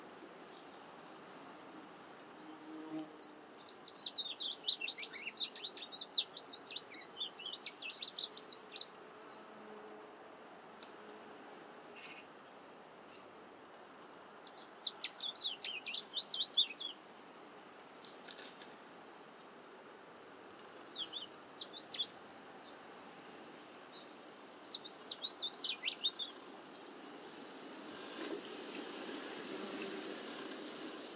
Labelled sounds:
Willow Warbler (Phylloscopus trochilus)
- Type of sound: subsong
- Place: Arklow, Wicklow, County Wicklow, Ireland
- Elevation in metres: 20
- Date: 2022-07-26 09:30